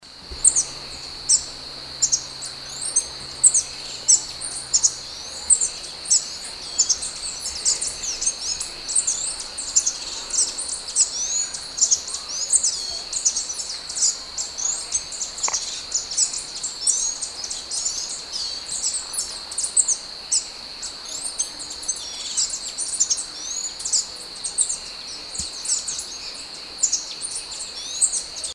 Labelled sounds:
African Dusky Flycatcher (Muscicapa adusta)
- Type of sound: song
- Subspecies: poensis
- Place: Cameroon Mount Oku, Bamenda Highlands, Cameroon
- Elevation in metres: 2300
- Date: 2012-04-05